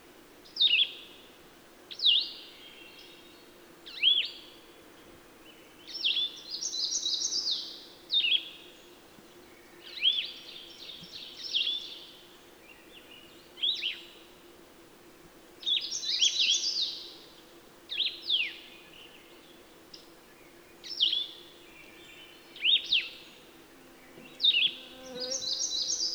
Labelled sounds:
Blue-headed Vireo (Vireo solitarius)
- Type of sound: song